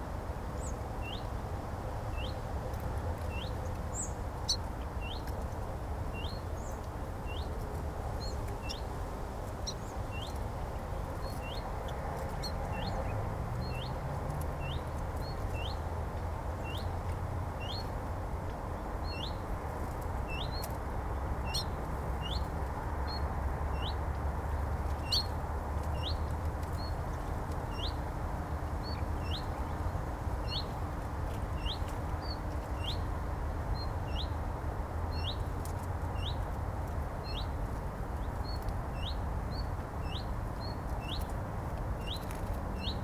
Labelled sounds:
Common Redstart (Phoenicurus phoenicurus)
- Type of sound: call